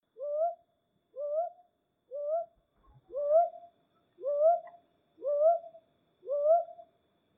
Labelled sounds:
Brown Hawk-Owl (Ninox scutulata)
- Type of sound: song
- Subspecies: burmanica
- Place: Choam Ksant, Preah Vihear, Cambodia
- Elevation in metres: 110
- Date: 2015-03-07 20:00